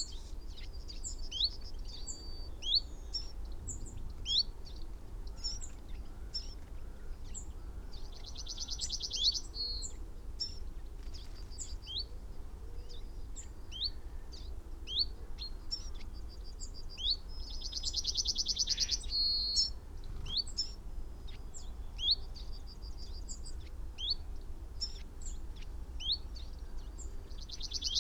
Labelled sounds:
Common Chiffchaff (Phylloscopus collybita)